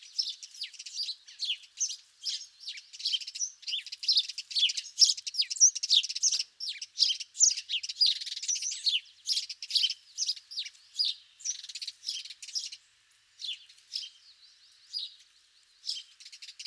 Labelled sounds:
House Sparrow (Passer domesticus)
- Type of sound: call
- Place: Güendulain, Rojas de Cuauhtémoc, Oaxaca, Mexico
- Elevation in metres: 1600
- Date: 2023-07-17 09:14
- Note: a small group i guess fighting or interacting together